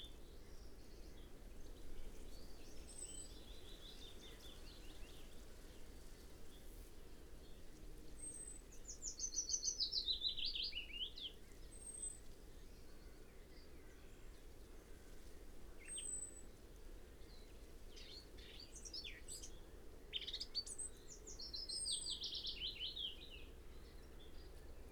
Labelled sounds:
Eurasian Blackcap (Sylvia atricapilla)
- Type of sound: song